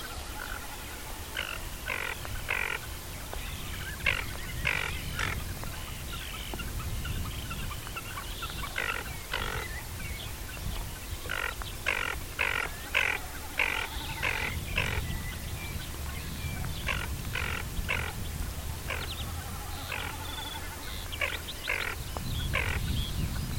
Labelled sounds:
Ferruginous Duck (Aythya nyroca)
- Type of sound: call
- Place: Gmina Zabłudów (near Kaniuki), białostocki, podlaskie, Poland
- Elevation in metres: 120
- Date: 2017-04-27 16:00